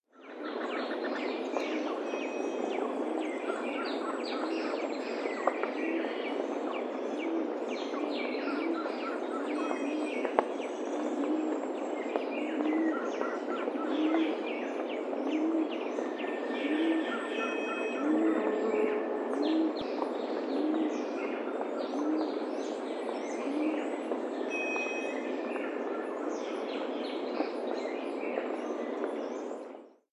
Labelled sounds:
Band-tailed Pigeon (Patagioenas fasciata)
- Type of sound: song
- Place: Villa Rica-Oxapampa road, Pasco, Peru
- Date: 2008-08-03 06:00
- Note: ID certainty 95%. (Archiv. tape 536 side A track 71 seq. C)